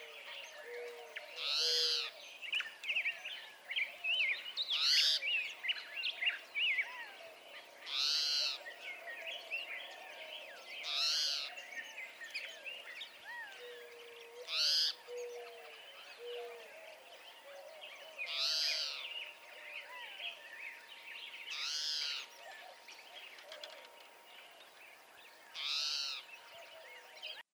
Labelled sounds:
Spotted Towhee (Pipilo maculatus)
- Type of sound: call